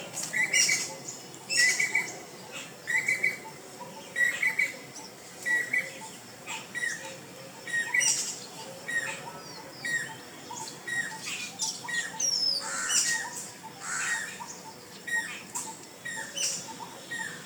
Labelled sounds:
Jungle Babbler (Argya striata)
- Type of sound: call
- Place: Delhi, Shahdara, Delhi, India
- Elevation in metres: 200
- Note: A group of birds foraging in ground